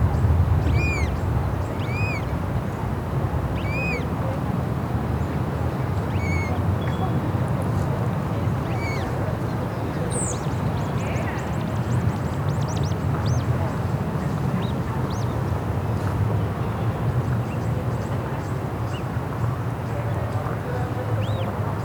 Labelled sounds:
American Coot (Fulica americana)
- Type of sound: Diving, begging call, call, hatchling or nestling, sex unce
- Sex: female, male
- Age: adult, nestling
- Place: Parque metropolitano Simón Bolívar, Bogotá, Cundinamarca, Colombia
- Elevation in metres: 2600
- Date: 2020-10-17 09:28